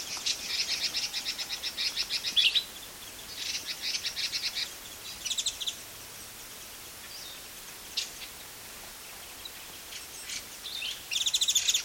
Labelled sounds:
Palila (Loxioides bailleui)
- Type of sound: call
- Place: Pu'u La'au Sandalwood Exclosure, Hawaii County, Hawaii, United States
- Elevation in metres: 2200
- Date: 2011-12-25 16:18